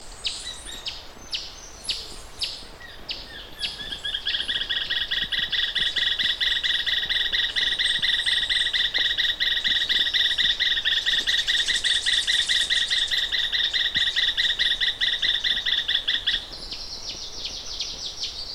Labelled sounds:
Merida Tapaculo (Scytalopus meridanus)
- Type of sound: song
- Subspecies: fuscicauda
- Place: Guaramacal NP, Trujillo, Venezuela
- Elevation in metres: 1600
- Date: 1997-12-29 07:00
- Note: ID certainty 100%. (Archiv. tape 62 side B track 19 seq. A)